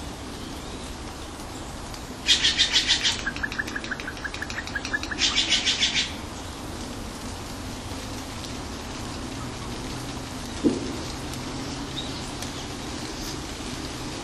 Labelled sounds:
Steller's Jay (Cyanocitta stelleri)